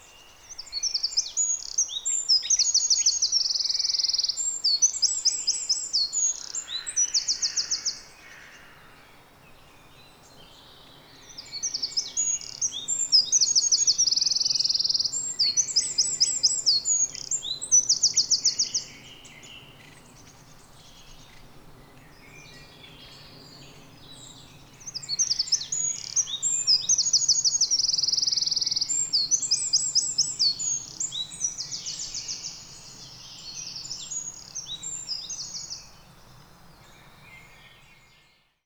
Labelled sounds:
Eurasian Wren (Troglodytes troglodytes)
- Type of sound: song